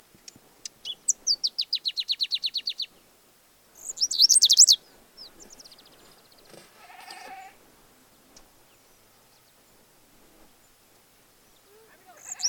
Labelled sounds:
Cinnamon-breasted Bunting (Emberiza tahapisi)
- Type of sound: song
- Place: North Shewa, Amhara, Ethiopia
- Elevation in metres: 2300
- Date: 2019-10-25 11:30